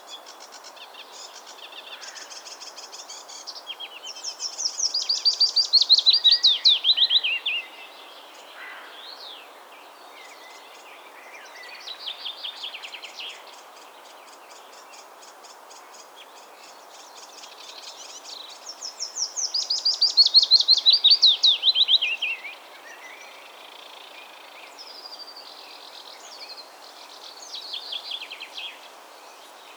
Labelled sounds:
Willow Warbler (Phylloscopus trochilus)
- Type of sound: song